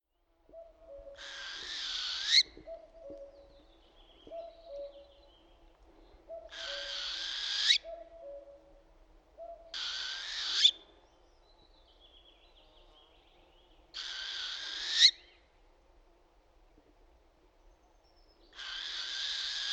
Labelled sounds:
Northern Hawk-Owl (Surnia ulula)
- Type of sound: call
- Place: Gransjön, Vilhelmina Municipality, Västerbotten County, Sweden
- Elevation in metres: 550
- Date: 2022-06-14 18:00